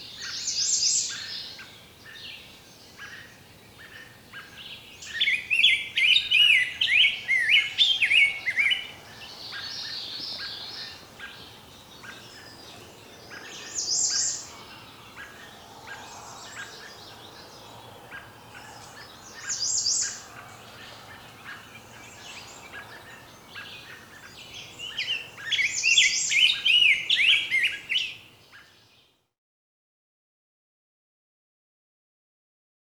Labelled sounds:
Rose-breasted Grosbeak (Pheucticus ludovicianus)
- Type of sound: song